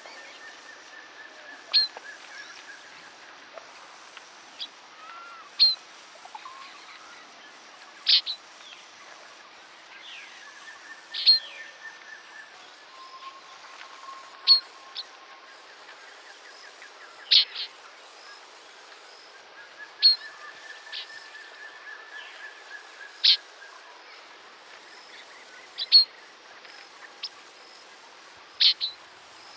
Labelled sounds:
Red-breasted Blackbird (Leistes militaris)